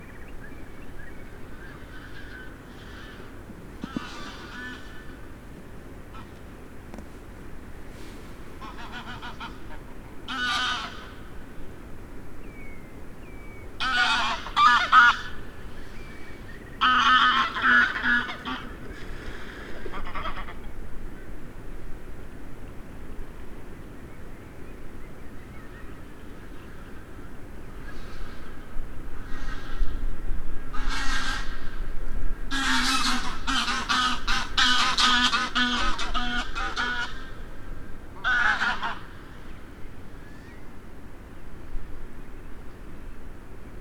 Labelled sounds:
Greylag Goose (Anser anser)
- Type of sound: call, flight call
- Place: Dervaig, Argyll and Bute, Scotland, United Kingdom
- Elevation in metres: 0
- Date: 2013-04-18 21:21
- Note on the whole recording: Greylag goose calls ... not filtered ... parabolic ... flying in ... v.windy